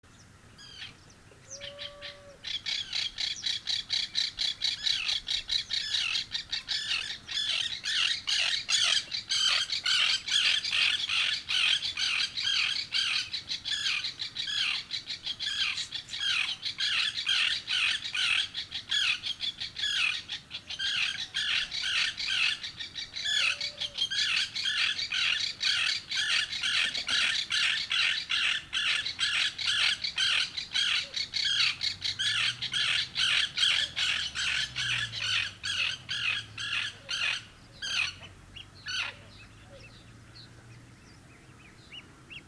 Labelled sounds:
Common Tern (Sterna hirundo)
- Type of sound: begging call, call
- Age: juvenile
- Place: Vurnarskiy Rayon, Chuvashia, Russian Federation
- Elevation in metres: 100
- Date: 2019-07-27 05:00